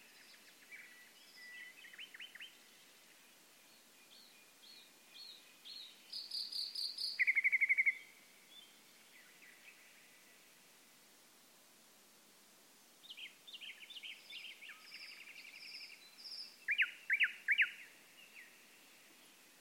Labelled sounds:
Common Nightingale (Luscinia megarhynchos)
- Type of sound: song